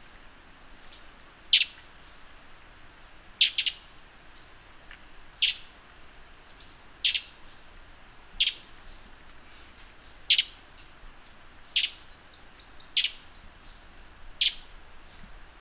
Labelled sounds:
Fulvous-crested Tanager (Tachyphonus surinamus)
- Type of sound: call